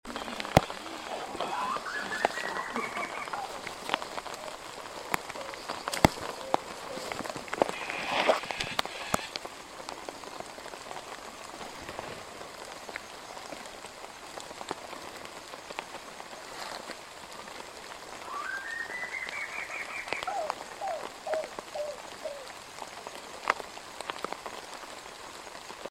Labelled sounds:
Red-capped Coua (Coua ruficeps)
- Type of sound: alarm call
- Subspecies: ruficeps
- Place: Mahajanga Province; Ankarafantsika National Park, Madagascar
- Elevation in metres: 180
- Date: 2013-11-24 10:00